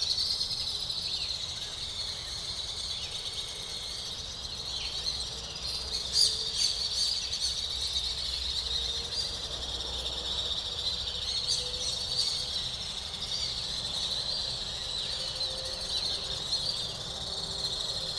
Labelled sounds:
Alpine Swift (Tachymarptis melba)